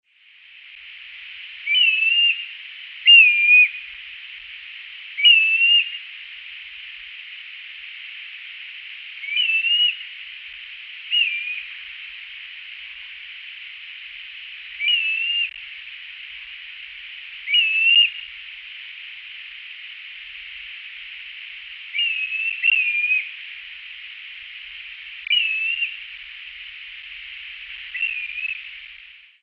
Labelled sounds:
Grey Plover (Pluvialis squatarola)
- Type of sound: call
- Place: Arroyo Maldonado, Maldonado, Uruguay
- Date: 2005-02-19